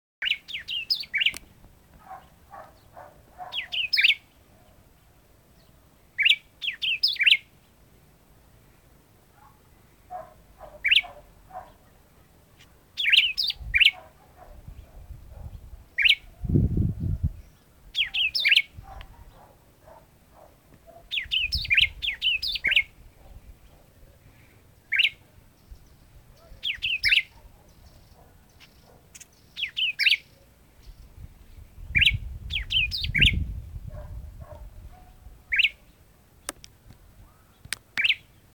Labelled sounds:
Long-billed Wren (Cantorchilus longirostris)
- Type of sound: song
- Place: Caatinga do Riacho grande-Pão de Açúcar-Alagoas-Brasil, Brazil
- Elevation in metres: 300
- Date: 2012-04-10 08:28
- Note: Dueto. macho e femea cantam em sincronia